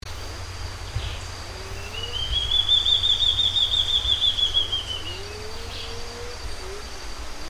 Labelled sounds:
Large-tailed Antshrike (Mackenziaena leachii)
- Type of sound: call
- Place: Petrolândia, Santa Catarina, Brazil
- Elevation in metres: 480
- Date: 2014-01-21 10:30